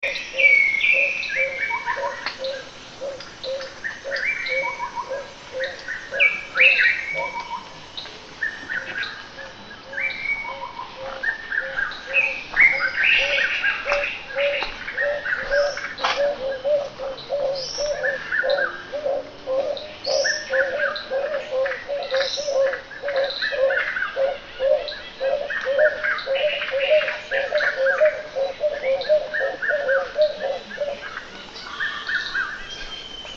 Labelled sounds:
Narina Trogon (Apaloderma narina)
- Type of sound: song
- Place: Dlinza Forest Nature Reserve, Kwazulu-Natal, South Africa
- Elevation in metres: 550
- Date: 2018-12-29 7:04